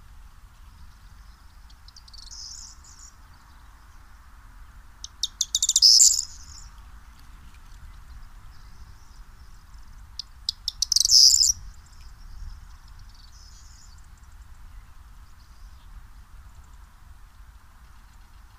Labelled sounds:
Corn Bunting (Emberiza calandra)